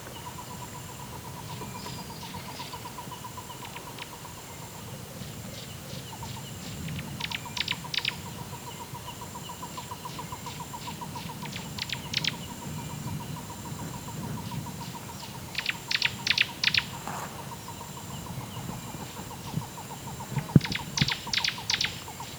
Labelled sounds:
Great Blue Turaco (Corythaeola cristata)
- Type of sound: song
- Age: adult
- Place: Kakamega Forest Reserve, Kenya
- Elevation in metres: 1600
- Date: 2023-06-05 07:00